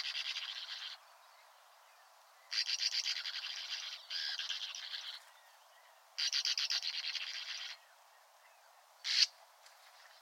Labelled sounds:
Sand Martin (Riparia riparia)